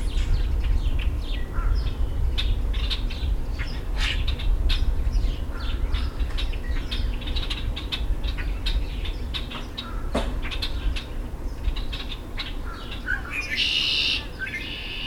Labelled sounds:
Red-winged Blackbird (Agelaius phoeniceus)